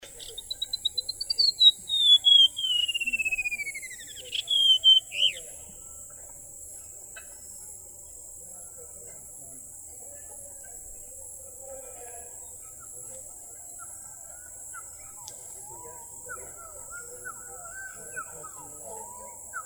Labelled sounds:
White-throated Gerygone (Gerygone olivacea)
- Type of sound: song
- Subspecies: cinerascens
- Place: Central Province, Papua New Guinea
- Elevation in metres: 380
- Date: 2007-06-19 13:34
- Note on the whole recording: Apparently, the first recording of this ssp on XC